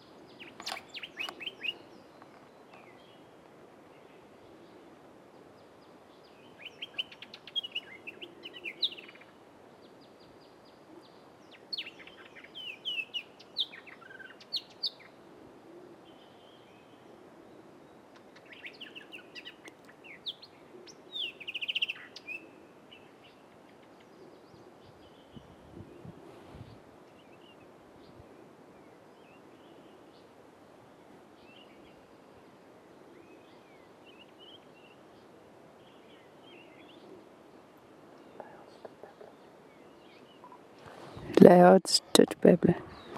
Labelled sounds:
Layard's Warbler (Curruca layardi)
- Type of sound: song